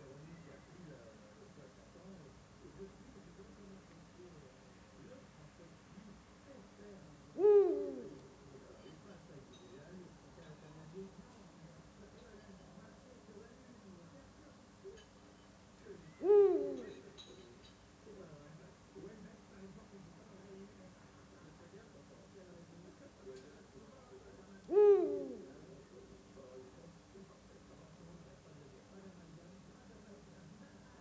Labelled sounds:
Eurasian Eagle-Owl (Bubo bubo)
- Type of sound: song